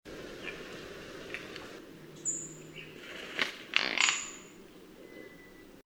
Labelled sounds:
Horned Guan (Oreophasis derbianus)
- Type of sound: alarm call, bill clack
- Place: Campamento El Triunfo, Chiapas, Mexico
- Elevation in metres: 2000
- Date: 2015-03-23 16:21
- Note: pair moving without haste or much concern away from me through the trees; confirmed from another recording that the rattle like series is this species; high note at the end of the rattle is the flycatcher